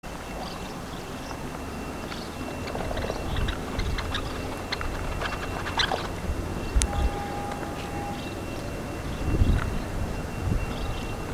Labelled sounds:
Red-necked Phalarope (Phalaropus lobatus)
- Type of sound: call, flight call
- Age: adult
- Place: Khonuu, Momskiy Natsional'nyy Ulus, Respublika Sakha (Yakutiya), Russian Federation
- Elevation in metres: 200
- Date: 2018-07-12 14:00